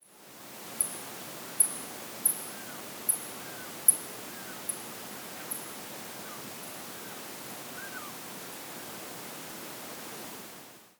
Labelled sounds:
Great Spotted Cuckoo (Clamator glandarius)
- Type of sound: nocturnal flight call
- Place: Hoya de Huesca/Plana de Uesca (near Agüero), Huesca, Aragón, Spain
- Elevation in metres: 650
- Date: 2021-02-23 23:00
- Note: High-pass 500hz Noise-reduction -5db Normalized -12db Sound-trapped